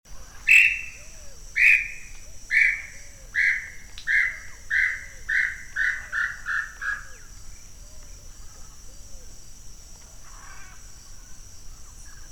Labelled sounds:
Tataupa Tinamou (Crypturellus tataupa)
- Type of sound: song
- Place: Alta Floresta area, Mato Grosso, Brazil
- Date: 2005-07-23 16:30
- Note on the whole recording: ID certainty 100%. (Archiv. tape 374 side A track 6 seq. A)